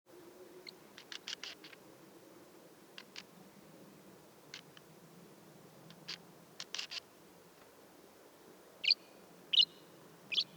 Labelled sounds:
Great Grey Shrike (Lanius excubitor)
- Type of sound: call, song
- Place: Bergtäkten, Ransberg, Tibro Västergötland, Sweden
- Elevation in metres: 200
- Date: 2014-03-16 16:20